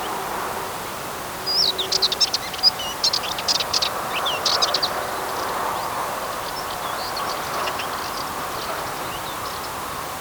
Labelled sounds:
Sardinian Warbler (Curruca melanocephala)
- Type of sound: song
- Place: Cabanas de Tavira (near Cabanas), Tavira, Faro, Portugal
- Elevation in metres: 0
- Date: 2019-05-28 20:35